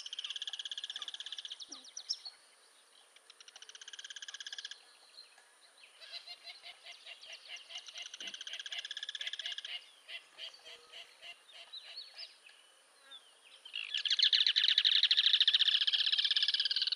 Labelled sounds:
Yellow-chinned Spinetail (Certhiaxis cinnamomeus)